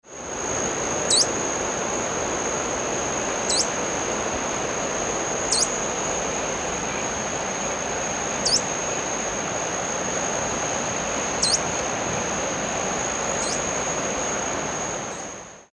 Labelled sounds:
Planalto Hermit (Phaethornis pretrei)
- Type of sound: flight call
- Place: Jujuy: PN Calilegua: Arroyo del Medio, Argentina
- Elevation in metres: 1000
- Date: 2000-02-12 18:40
- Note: Tape ref. (B 316-319)